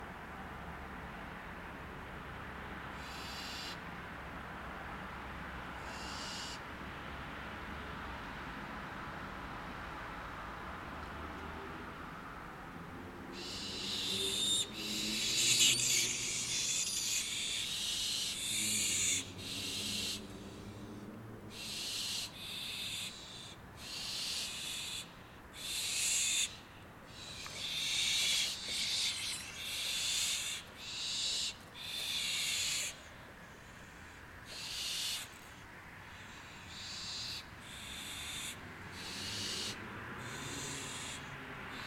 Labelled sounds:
Western Barn Owl (Tyto alba)
- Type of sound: begging call
- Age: nestling
- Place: Leszno (near Lipno), Leszno, Wielkopolskie, Poland
- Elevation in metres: 100
- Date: 2021-10-31 03:50
- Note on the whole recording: Nestlings (5 pull.) in the nest (air duct on the top of 4 storey buidling). Recorder: Zoom H5. Feeding: 13 s, 14.45 s, 17.04 s and 20.05 s. The same birds and location as on XC691986